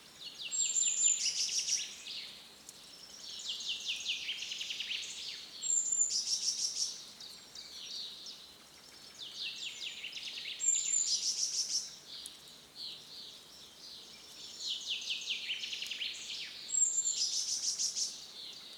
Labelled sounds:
Eurasian Blue Tit (Cyanistes caeruleus)
- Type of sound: call